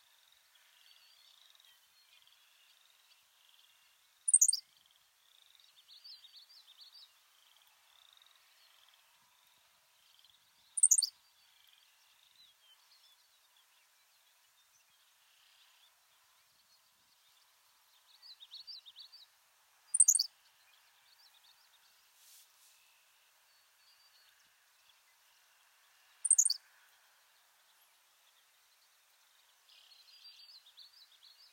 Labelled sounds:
Henslow's Sparrow (Centronyx henslowii)
- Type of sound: song